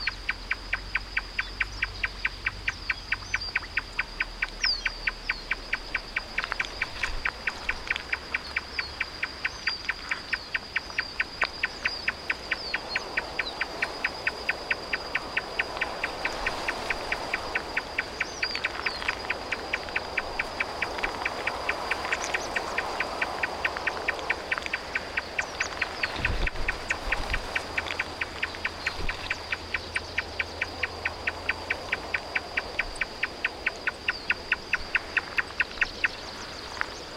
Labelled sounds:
Marsh Tapaculo (Scytalopus iraiensis)
- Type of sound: song